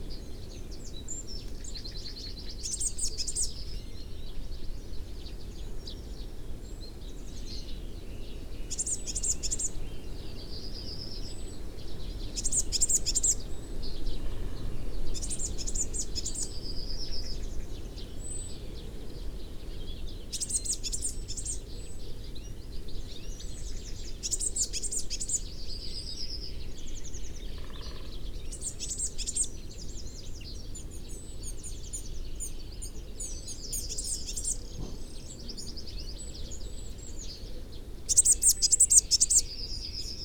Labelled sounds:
Eurasian Blue Tit (Cyanistes caeruleus)
- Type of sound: call
- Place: Ryedale District (near West Lutton), North Yorkshire, England, United Kingdom
- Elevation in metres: 100
- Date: 2015-03-08 08:21
- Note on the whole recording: Blue tit call ... not filtered ... parabolic ... windy